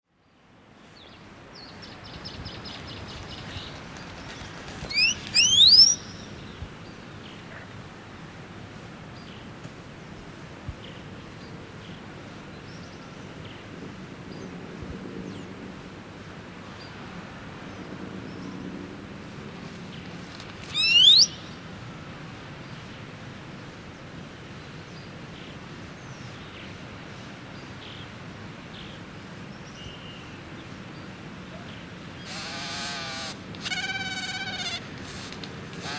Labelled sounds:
Great-tailed Grackle (Quiscalus mexicanus)
- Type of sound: call, song
- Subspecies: peruvianus
- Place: Esmeraldas: Atacames Beach, Ecuador
- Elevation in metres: 5
- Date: 2002-07-07